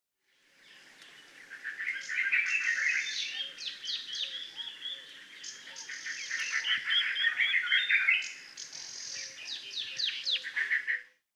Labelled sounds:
Chirping Cisticola (Cisticola pipiens)
- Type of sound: song
- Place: Nyachisala Forest, Kakoma, Mwinilunga, Northwestern Province, Zambia
- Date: 2019-09-18 06:30